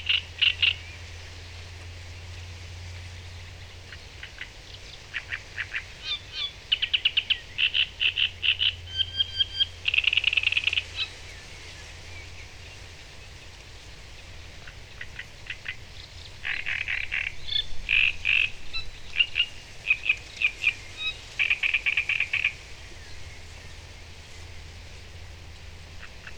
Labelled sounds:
Great Reed Warbler (Acrocephalus arundinaceus)
- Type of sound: song